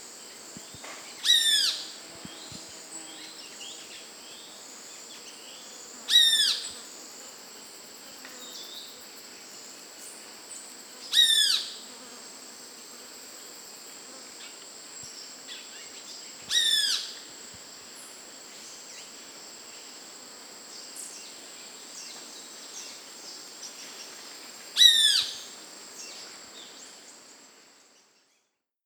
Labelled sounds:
Great Kiskadee (Pitangus sulphuratus)
- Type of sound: call